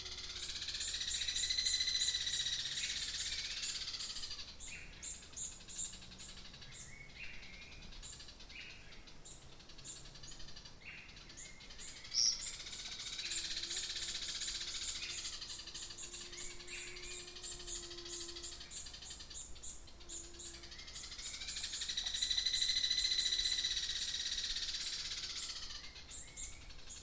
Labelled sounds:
Buff-browed Foliage-gleaner (Syndactyla rufosuperciliata)
- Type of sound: song
- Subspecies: rufosuperciliata
- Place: Trilha do Jacu, Santa Rita, Teresópolis, Brazil
- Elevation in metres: 850
- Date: 2017-05-28 10:45